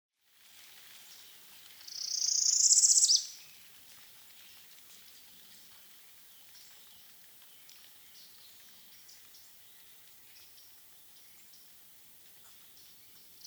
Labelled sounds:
Northern Parula (Setophaga americana)
- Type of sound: song
- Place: Oak Hammock Trail, Merritt Island NWR, Brevard County, Florida, United States
- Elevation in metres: 0
- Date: 2014-03-06 09:00
- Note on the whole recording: rain in recording